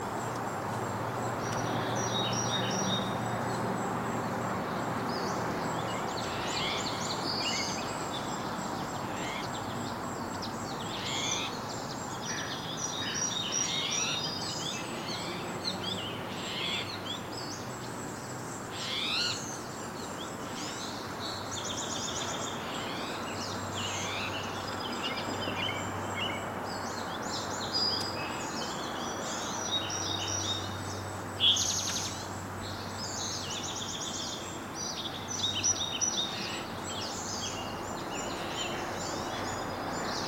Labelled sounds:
Bewick's Wren (Thryomanes bewickii)
- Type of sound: call, flight call, song
- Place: Vancouver Island (near Oliver Woods Centre Pond), Nanaimo, British Columbia, Canada
- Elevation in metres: 130
- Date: 2019-07-03 17:00
- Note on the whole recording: Resolved Mystery The first mystery call was from a Bewick's Wren The second mystery call was from a Wood Duck (as speculated). Original post follows: Recording made with DVR and Sennheiser shot-gun microphone pointed out over the small pond behind the Oliver Woods Centre in Nanaimo. No additional sound processing was applied other than clipping recording at the ends. Two mystery birds can be heard. Neither bird was seen The first mystery bird has a repeated song of about 3 seconds. Instances of this call can be heard at 0:02, 0:13, 0:30, 0:35, 0:44, 1:00. The second mystery sound started about 40 seconds into the recording of the first. Instances of this call can be heard at 0:50, 0:52, 0:53, 0:55, 0:69, 0:76, 0:77, 0:82, 0:86, 0:88. Searching through other Xeno-Canto recordings, it sounds like the second mystery bird might be a female Wood Duck but I would like a confirmation